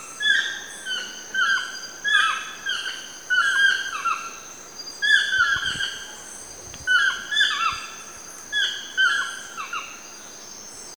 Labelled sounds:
Yellow-throated Toucan (Ramphastos ambiguus)
- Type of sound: song